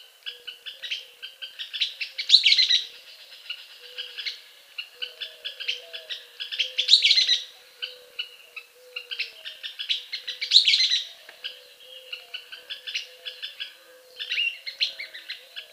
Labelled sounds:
Western Kingbird (Tyrannus verticalis)